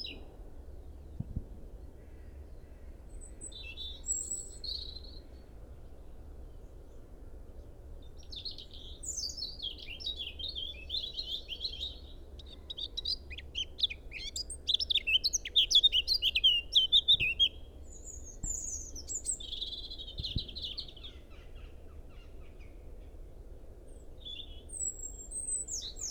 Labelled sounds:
Eurasian Blackcap (Sylvia atricapilla)
- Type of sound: song